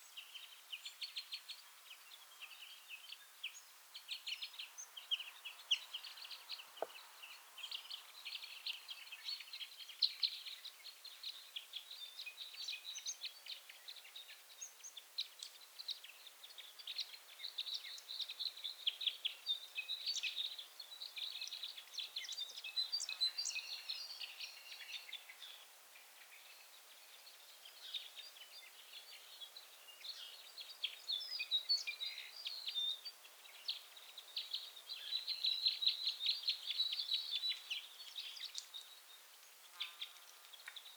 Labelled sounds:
Red Crossbill (Loxia curvirostra)
- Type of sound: call